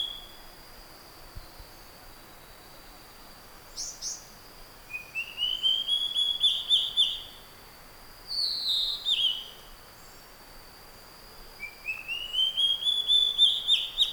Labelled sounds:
White-tailed Flycatcher (Cyornis concretus)